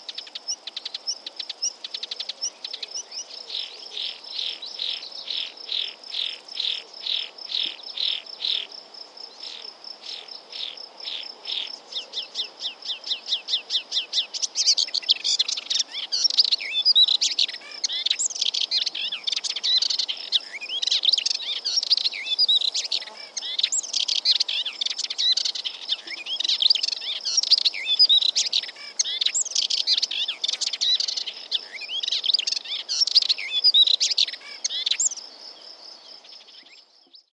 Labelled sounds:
Melodious Warbler (Hippolais polyglotta)
- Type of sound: song